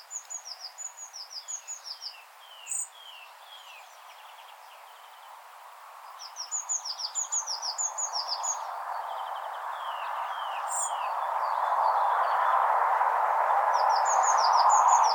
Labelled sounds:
Eurasian Blue Tit (Cyanistes caeruleus)